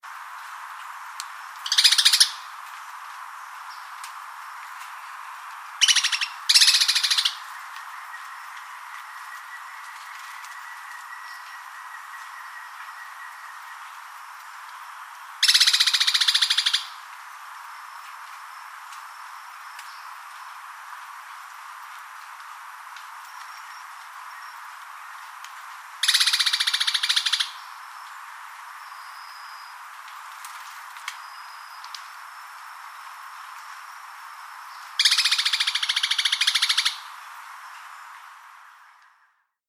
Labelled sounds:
Zeledon's Antbird (Percnostola zeledoni)
- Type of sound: call
- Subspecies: berlepschi
- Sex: female
- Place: Un Poco del Choco, Pichincha, Ecuador
- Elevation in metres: 1200
- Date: 2014-11-21 08:00
- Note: rattle call